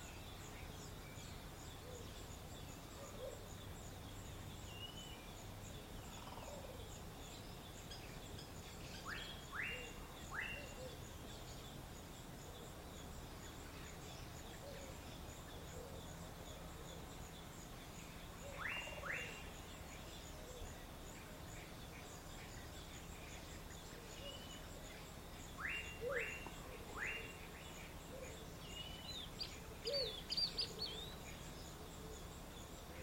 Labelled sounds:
Little Bee-eater (Merops pusillus)